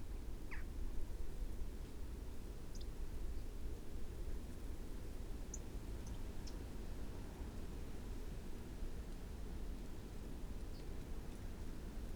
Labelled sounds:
Yellowhammer (Emberiza citrinella)
- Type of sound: call